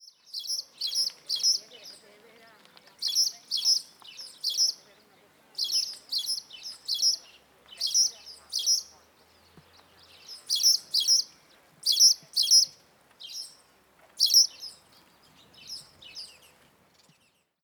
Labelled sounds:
Spanish Sparrow (Passer hispaniolensis)
- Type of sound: song
- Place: Comarca Sur (near San Bartolomé de Tirajana), Las Palmas, Canarias, Spain
- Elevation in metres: 10
- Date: 2016-04-17 11:30